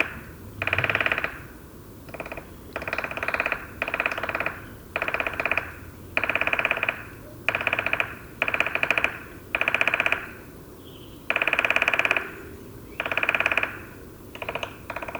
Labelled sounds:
Lesser Spotted Woodpecker (Dryobates minor)
- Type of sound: drumming